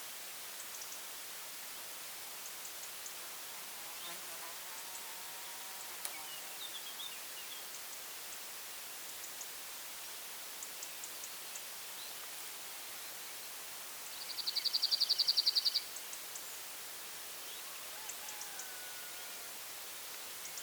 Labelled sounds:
Cirl Bunting (Emberiza cirlus)
- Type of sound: song